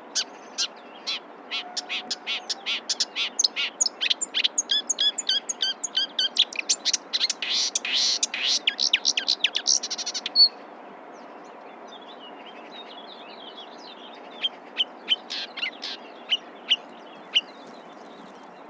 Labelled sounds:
Marsh Warbler (Acrocephalus palustris)
- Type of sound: song